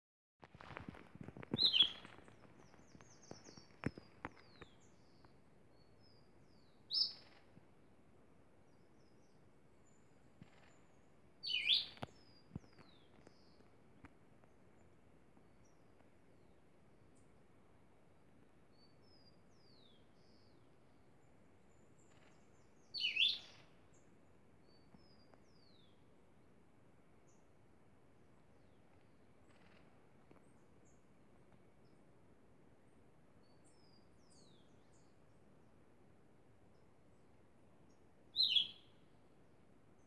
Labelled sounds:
Andean Solitaire (Myadestes ralloides)
- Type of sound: song
- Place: Monterredondo, Cundinamarca, Colombia
- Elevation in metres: 2500
- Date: 2016-04-01 11:00